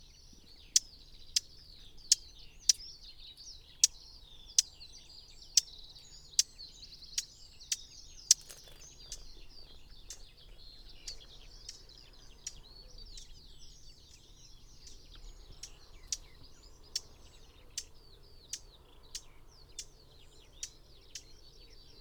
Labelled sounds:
Lesser Whitethroat (Curruca curruca)
- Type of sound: call
- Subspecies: curruca
- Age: adult
- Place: Ryedale District, (near Helperthorpe), North Yorkshire, England, United Kingdom
- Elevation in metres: 80
- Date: 2020-07-08 06:53
- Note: Lesser whitethroat call ... dpa 4060s in parabolic to MixPre3 ... not edited ... background noise